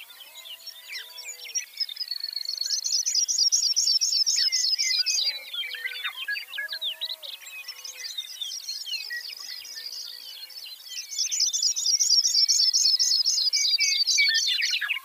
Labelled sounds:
Sprague's Pipit (Anthus spragueii)
- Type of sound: flight song